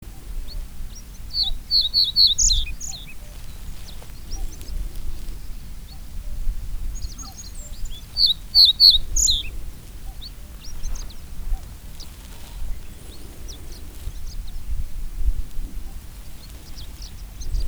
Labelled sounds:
Common Reed Bunting (Emberiza schoeniclus)
- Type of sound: song
- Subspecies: pyrrhulina
- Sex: male
- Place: Khasanskiy rayon, Primorskiy kray, Russian Federation
- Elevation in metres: 130
- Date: 2015-05-28 10:30